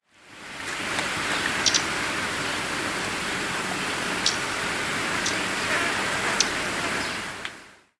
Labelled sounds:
Red-breasted Flycatcher (Ficedula parva)
- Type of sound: call
- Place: Qatbit Central Desert, Oman
- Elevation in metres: 160
- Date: 2014-10-30 15:37